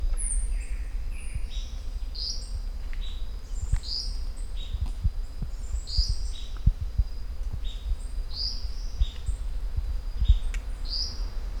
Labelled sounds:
Yellow-olive Flatbill (Tolmomyias sulphurescens)
- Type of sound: song
- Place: Antônio Dias, Minas Gerais, Brazil
- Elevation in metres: 400
- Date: 2016-07-21 10:00